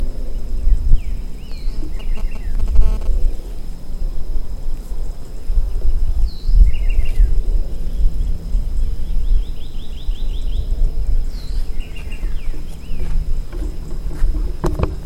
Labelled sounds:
White-breasted Wood Wren (Henicorhina leucosticta)
- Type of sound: song
- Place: Guaduas, Cundinamarca, Colombia
- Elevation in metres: 1400
- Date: 2017-02-13 08:30
- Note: One individual heard on forest interior of premontane forest probably undergrown. Recording distance was probably 15 meters